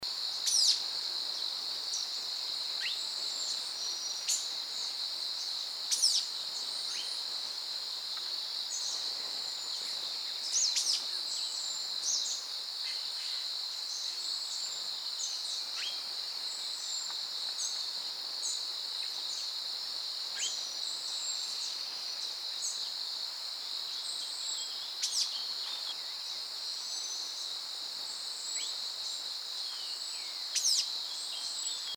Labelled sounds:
McGregor's Cuckooshrike (Malindangia mcgregori)
- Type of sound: call
- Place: New Bataan, Compostela Valley, Davao Region, Philippines
- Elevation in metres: 1200
- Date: 2020-02-15 07:14